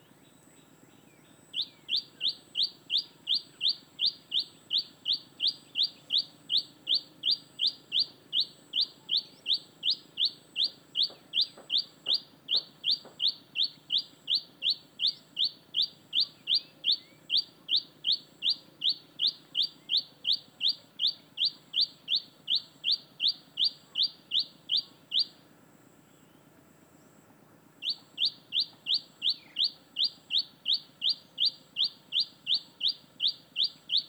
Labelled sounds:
Common Tailorbird (Orthotomus sutorius)
- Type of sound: song
- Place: Nong Mak Hep reservoir, Udon Thani, Thailand
- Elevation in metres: 190
- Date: 2017-07-22 11:00